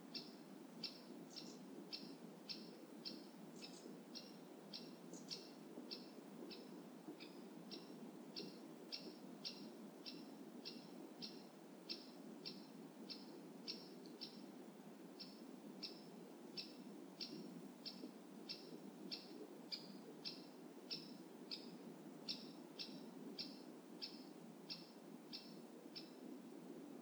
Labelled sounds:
Great Spotted Woodpecker (Dendrocopos major)
- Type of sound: alarm call